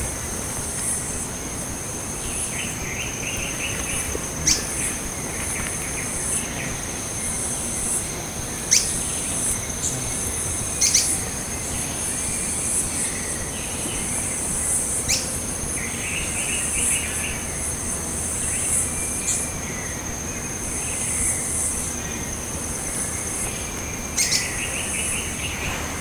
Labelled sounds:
White-throated Spadebill (Platyrinchus mystaceus)
- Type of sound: call